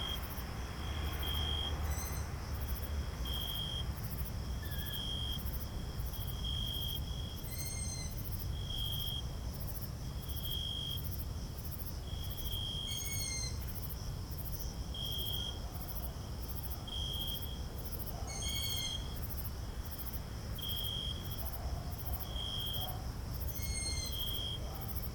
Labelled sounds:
Long-eared Owl (Asio otus)